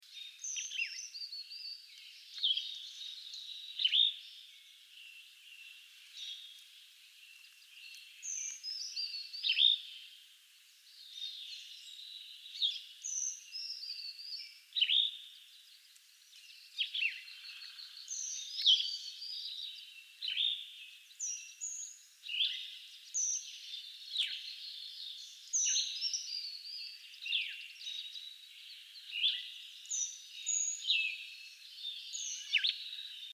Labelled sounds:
Brown Creeper (Certhia americana)
- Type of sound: song
- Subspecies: albescens
- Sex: male
- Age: adult
- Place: Rucker Canyon, Chiricahua Mountains, United States
- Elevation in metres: 1800
- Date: 2019-05-16 05:25
- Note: a few very faint songs in the background